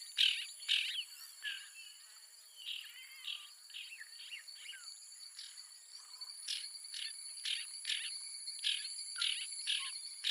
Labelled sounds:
Black-capped Donacobius (Donacobius atricapilla)